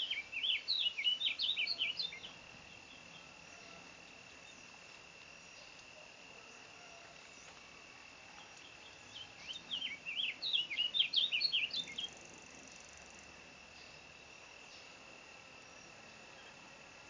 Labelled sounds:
Grey-crowned Yellowthroat (Geothlypis poliocephala)
- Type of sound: song